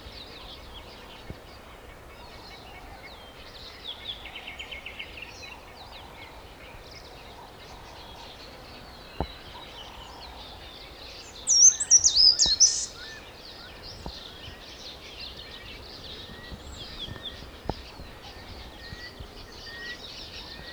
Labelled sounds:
Fairy Flycatcher (Stenostira scita)
- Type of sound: call